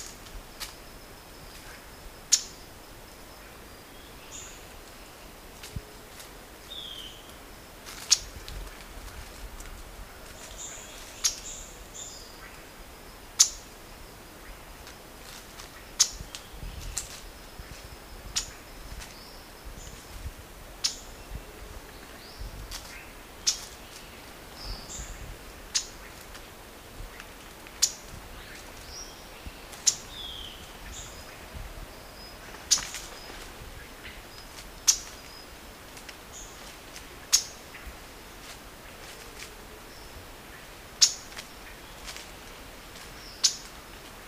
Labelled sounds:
Black-goggled Tanager (Trichothraupis melanops)
- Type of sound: call